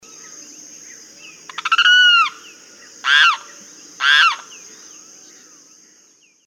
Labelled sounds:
Limpkin (Aramus guarauna)
- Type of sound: Song
- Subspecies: guarauna
- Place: Pousada Araras, Pantanal, MT, Brazil
- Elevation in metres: 120
- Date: 2003-12-04 05:03
- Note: Araras Eco Lodge. Gallery forest and seasonally flooded cerrado. On top of bush